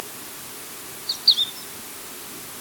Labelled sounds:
Woodlark (Lullula arborea)
- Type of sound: flight call
- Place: Cabranosa, Sagres, Vila do Bispo, Faro, Portugal
- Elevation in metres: 60
- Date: 2020-09-14 06:45
- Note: not 100% sure